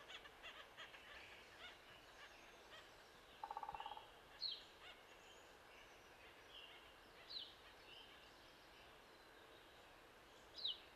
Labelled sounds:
Acorn Woodpecker (Melanerpes formicivorus)